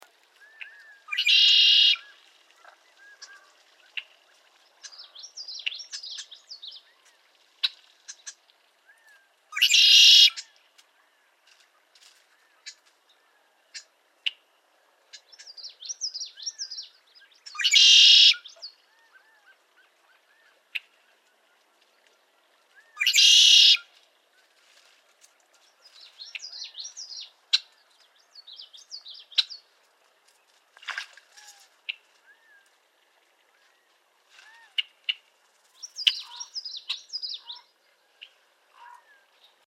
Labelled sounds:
Red-winged Blackbird (Agelaius phoeniceus)
- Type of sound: call, song
- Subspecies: sonoriensis
- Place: San Bernardino National Wildlife Refuge, Cochise County, Arizona, United States
- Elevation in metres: 1100
- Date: 2020-04-20 06:23